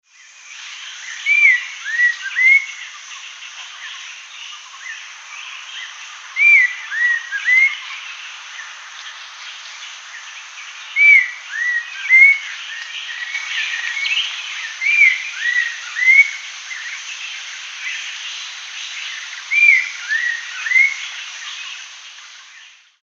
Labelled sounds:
Abbott's Babbler (Malacocincla abbotti)
- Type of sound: song
- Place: Khao Yai National Park, Nakhon Ratchasima, Thailand
- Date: 1998-02-16